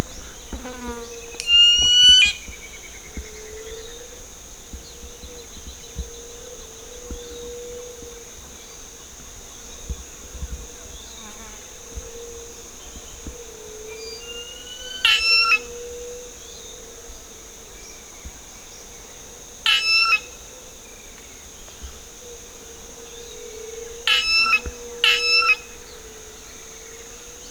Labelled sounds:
Inca Jay (Cyanocorax yncas)
- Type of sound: call, song
- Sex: female, male
- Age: adult
- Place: Quebrada Upaquihua (Tarapoto) San Martin, Peru
- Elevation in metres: 420
- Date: 2022-11-08 06:30